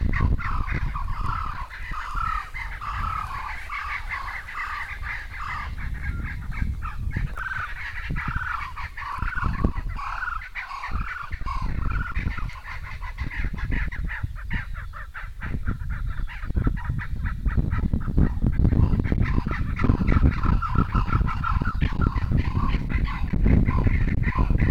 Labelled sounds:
Blue-winged Kookaburra (Dacelo leachii)